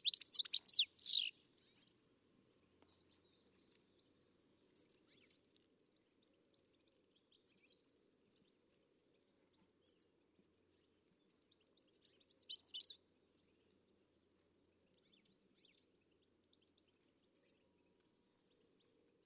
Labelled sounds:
European Goldfinch (Carduelis carduelis)
- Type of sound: song